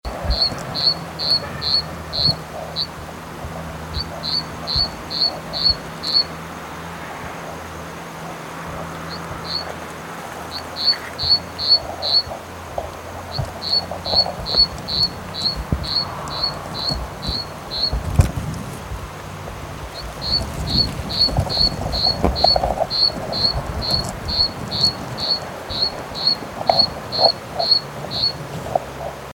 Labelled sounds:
Benguet Bush Warbler (Locustella seebohmi)
- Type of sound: call
- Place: Bayyo, Mountain Province, Luzon, Philippines
- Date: 2000-01-02
- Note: Bird calling from grass